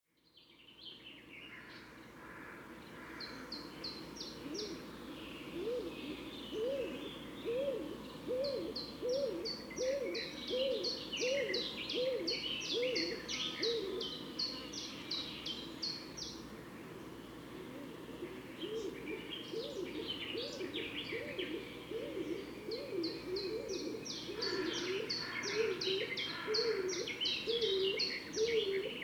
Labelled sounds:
Stock Dove (Columba oenas)
- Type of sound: song
- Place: Mynämäki, Finland Proper, Finland
- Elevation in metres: 20
- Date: 2007-06-23 06:00
- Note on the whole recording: Fox is moving in early morning